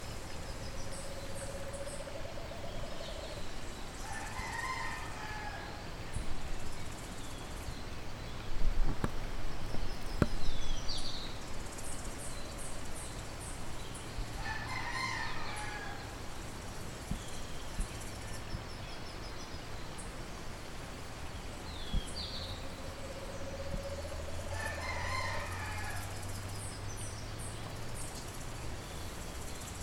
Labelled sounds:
Scaled Antpitta (Grallaria guatimalensis)
- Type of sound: song
- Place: Finca Palmonte, Cantón Baños, Tungurahua, Ecuador
- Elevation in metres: 1400
- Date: 2019-12-25 06:00